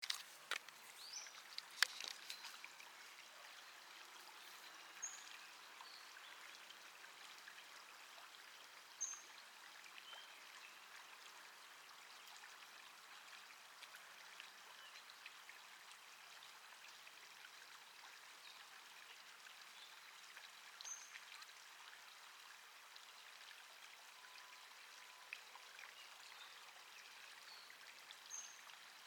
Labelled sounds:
Cordilleran Flycatcher (Empidonax occidentalis)
- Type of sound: call
- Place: Loveland, Larimer County, Colorado, United States
- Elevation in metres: 1500
- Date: 2016-06-16 20:40
- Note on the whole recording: Recording filtered and spliced for clarity